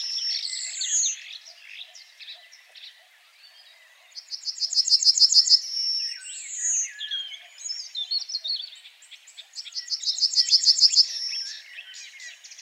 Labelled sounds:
Yellowhammer (Emberiza citrinella)
- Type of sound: song